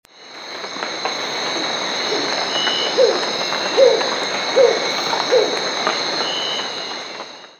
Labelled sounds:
Mottled Owl (Strix virgata)
- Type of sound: song
- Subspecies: virgata
- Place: Anchicayá Nature Camp, Colombia
- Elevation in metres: 850
- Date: 2019-04-01 04:30